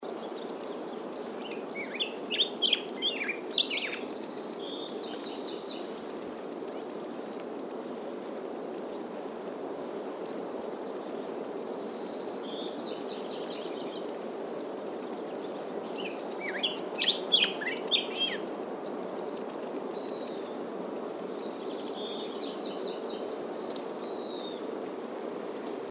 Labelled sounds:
Black-headed Grosbeak (Pheucticus melanocephalus)
- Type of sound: call
- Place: Pinnacles National Park, San Benito County, California, United States
- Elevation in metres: 480
- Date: 2019-05-20 15:00
- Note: The bird moved around very close to me in the bushes and bunting was high in the pines